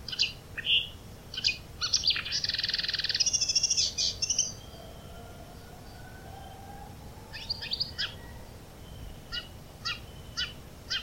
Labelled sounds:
Marsh Warbler (Acrocephalus palustris)
- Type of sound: song